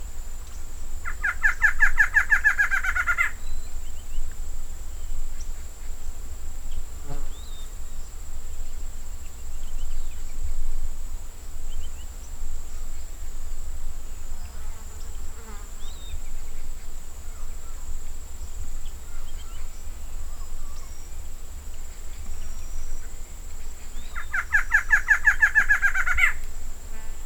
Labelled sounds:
Barred Antshrike (Thamnophilus doliatus)
- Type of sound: song
- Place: Estancia San Francisco, Bolivia
- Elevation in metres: 160
- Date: 2015-09-03 08:30
- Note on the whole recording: An adult male in cerrado-like shrubby grassland. Ca. 1:40 of silence removed